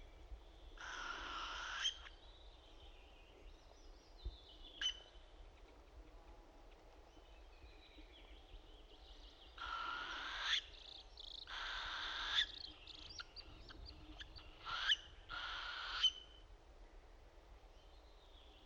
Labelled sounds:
Northern Hawk-Owl (Surnia ulula)
- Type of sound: call